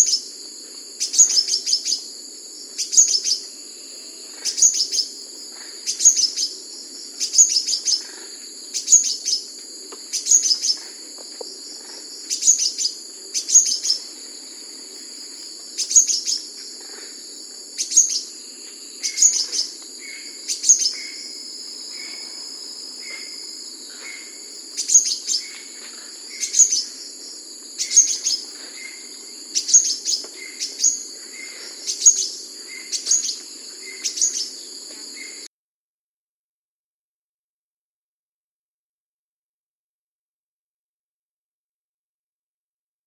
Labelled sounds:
Crimson Sunbird (Aethopyga siparaja)
- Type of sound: song